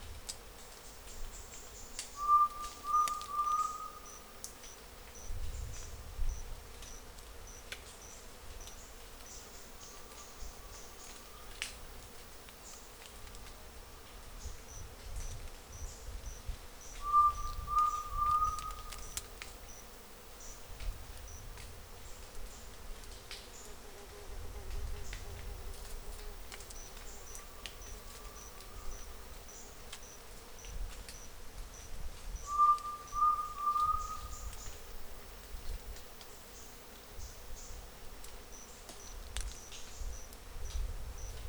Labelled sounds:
Undulated Tinamou (Crypturellus undulatus)
- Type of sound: song